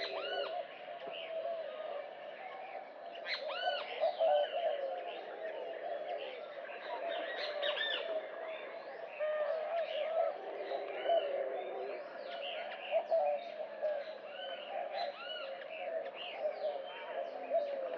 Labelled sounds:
Red-billed Pigeon (Patagioenas flavirostris)